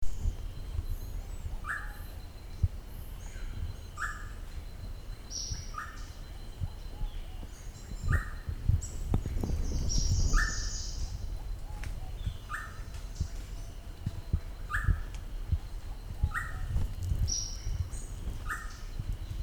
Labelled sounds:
Short-tailed Antthrush (Chamaeza campanisona)
- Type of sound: call
- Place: Reserva Biologica Colonso-Chalupas, Ecuador
- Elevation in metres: 1500
- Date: 2017-06-22 09:30